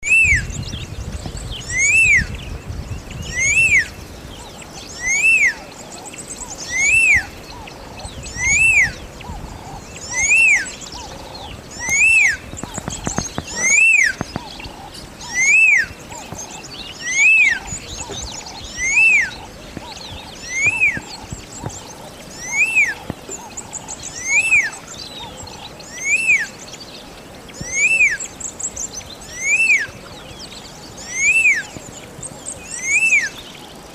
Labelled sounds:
Friedmann's Lark (Mirafra pulpa)
- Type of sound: song
- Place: Shaba National Reserve, Kenya
- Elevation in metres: 700
- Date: 2010-05-02